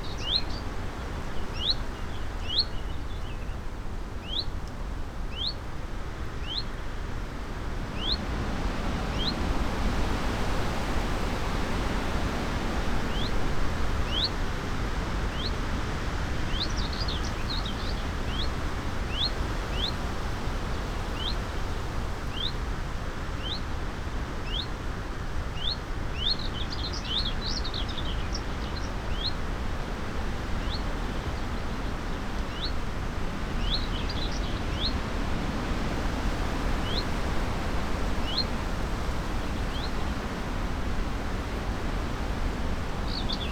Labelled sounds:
Common Chiffchaff (Phylloscopus collybita)